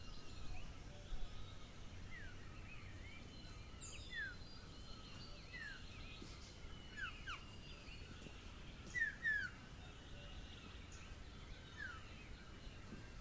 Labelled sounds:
Spot-winged Grosbeak (Mycerobas melanozanthos)
- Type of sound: call
- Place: Weizeho, Phek, Nagaland, India
- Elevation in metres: 1400
- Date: 2016-04-16 06:13
- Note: Recorded at an 11-years old secondary forest